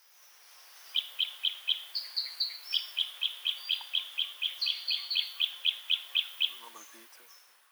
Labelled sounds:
Grey Apalis (Apalis cinerea)
- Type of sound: song
- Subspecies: cinerea
- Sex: female, male
- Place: Ol Donyo Sabuk National Park, Machakos, Kenya
- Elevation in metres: 2000
- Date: 2019-06-02 12:00